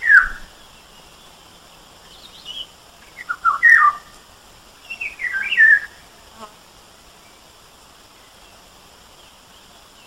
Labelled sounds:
Eurasian Golden Oriole (Oriolus oriolus)
- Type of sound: song